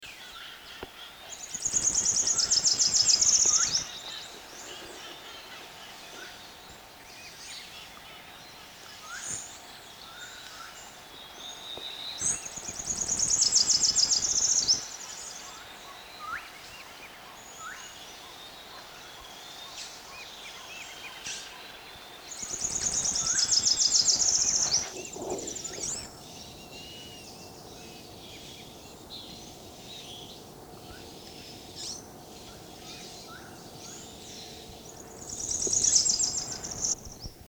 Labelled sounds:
Tropical Parula (Setophaga pitiayumi)
- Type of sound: song
- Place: near Sozoranga, Loja, Ecuador
- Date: 1991-02-04
- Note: Previously published on AVoCet as AV10217. Certainty: 100%. ID determined by: not specifically indicated; recordist normally sees birds recorded and indicates if any question; matches knowns. GPS: Google Earth